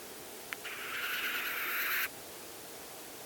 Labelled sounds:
Western Barn Owl (Tyto alba)
- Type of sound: call
- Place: bernissart, Belgium
- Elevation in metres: 20
- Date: 2020-08-06 23:30
- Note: Audiomoth. + 10dB